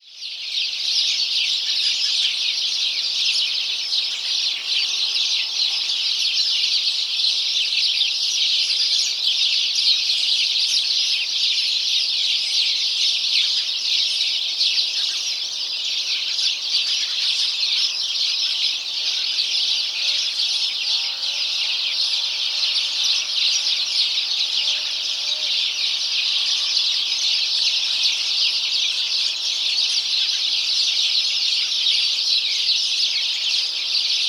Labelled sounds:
House Sparrow (Passer domesticus)
- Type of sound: call
- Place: Santa Maria, Tavira, Faro, Portugal
- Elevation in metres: 10
- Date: 2020-01-29 17:00